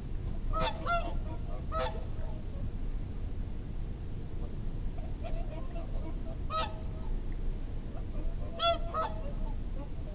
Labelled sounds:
Whooper Swan (Cygnus cygnus)